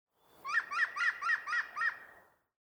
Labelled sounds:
European Green Woodpecker (Picus viridis)
- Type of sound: call
- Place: Høsbjør, Ringsaker, County of Hedmark, Norway
- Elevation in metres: 150
- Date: 2017-04-03 15:30